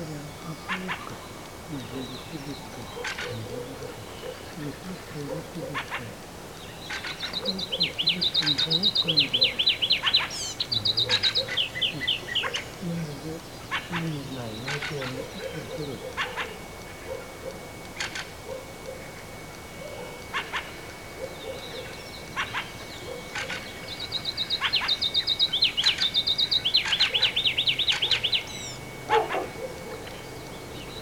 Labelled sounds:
Taiga Flycatcher (Ficedula albicilla)
- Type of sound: song